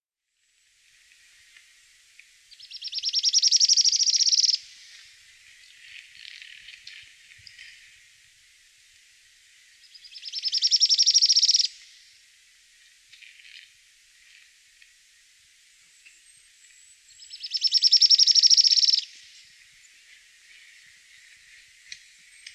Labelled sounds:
Puna Thistletail (Asthenes helleri)
- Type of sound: song
- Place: Manu road high, Peru
- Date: 2009-07-19 09:00
- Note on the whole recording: ID certainty 100%. (Archiv. tape 541 side A track 79 seq. A)